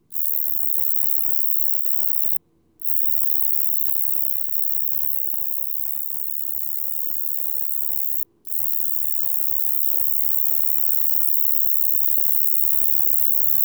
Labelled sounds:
Roesel’s Bush-cricket (Roeseliana roeselii)
- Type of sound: calling song
- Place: Susteren, near IJzerenbos, Netherlands
- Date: 1992-09-22